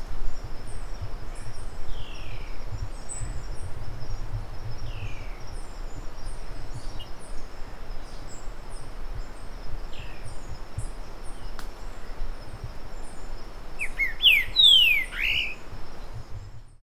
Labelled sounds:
Green-winged Saltator (Saltator similis)